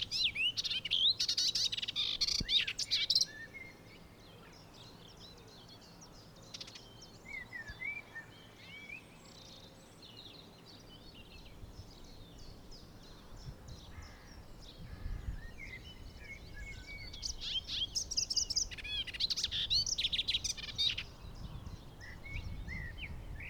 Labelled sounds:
Melodious Warbler (Hippolais polyglotta)
- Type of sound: song